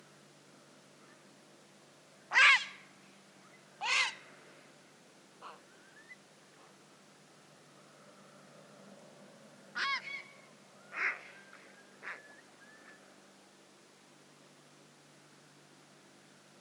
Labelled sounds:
Grey Heron (Ardea cinerea)
- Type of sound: nocturnal flight call
- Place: Barleycove, County Cork, Ireland
- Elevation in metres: 0
- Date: 2022-08-04 02:00